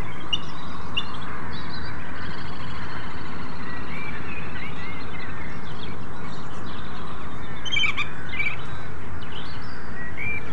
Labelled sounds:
Little Grebe (Tachybaptus ruficollis)
- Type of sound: call